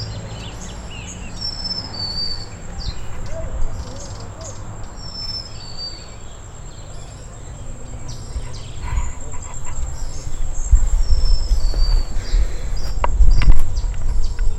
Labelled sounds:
Scaly-breasted Hummingbird (Phaeochroa cuvierii)
- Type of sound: song